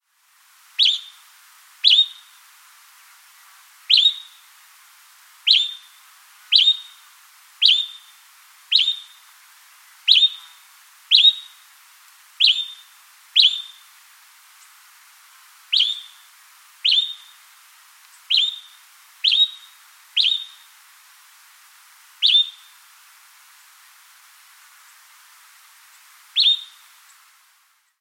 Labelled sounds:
Sombre Greenbul (Andropadus importunus)
- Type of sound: call, song
- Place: Southwell, near Kenton on Sea, Eastern Cape, South Africa
- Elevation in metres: 200
- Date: 2018-04-21 11:00
- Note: Calling from canopy in dense tree